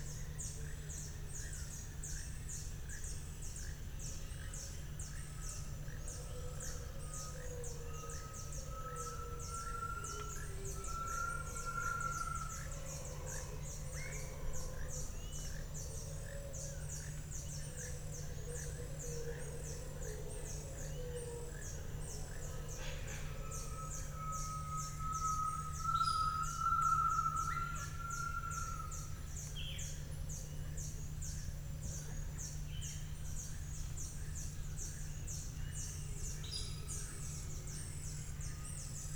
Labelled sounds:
Great Tinamou (Tinamus major)
- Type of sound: song